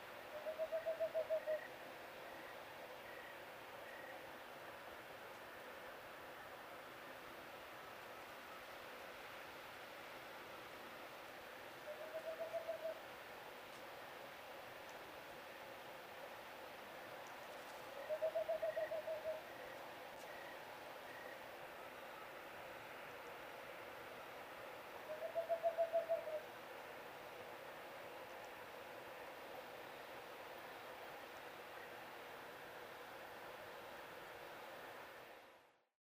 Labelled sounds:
Whiskered Screech Owl (Megascops trichopsis)
- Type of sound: song